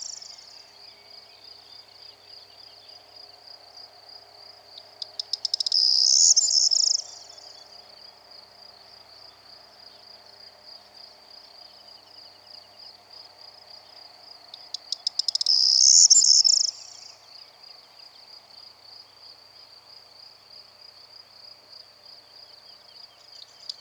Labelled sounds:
Corn Bunting (Emberiza calandra)
- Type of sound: song